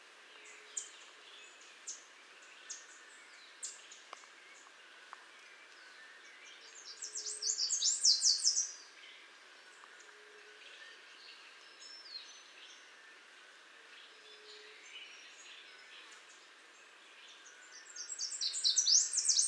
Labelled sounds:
Chestnut-capped Warbler (Basileuterus delattrii)
- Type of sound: call, song
- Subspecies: delattrii
- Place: Limonar, near El Triunfo, Chiapas, Mexico
- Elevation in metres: 1000
- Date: 2015-03-28 10:23
- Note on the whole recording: interval shortened at 1:10; my choice of subspecies to reflect the apparent vocal affinities of this population with southern forms, an issue well known to many; Individual No 1 recorded today